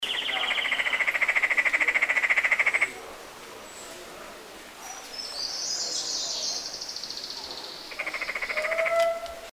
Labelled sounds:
Red-fronted Coua (Coua reynaudii)
- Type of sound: call
- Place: Mantadia National Park, Moramanga, Toamasina, Madagascar
- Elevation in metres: 950
- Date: 2013-11-05 09:30